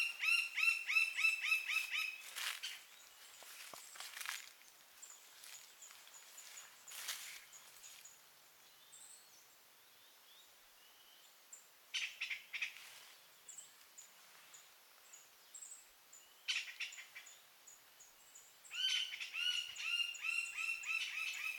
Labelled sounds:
Bay Woodpecker (Blythipicus pyrrhotis)
- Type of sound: call